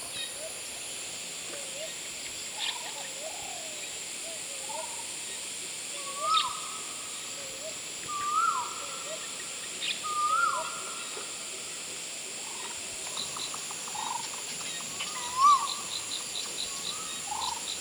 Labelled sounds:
Asian Koel (Eudynamys scolopaceus)
- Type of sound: song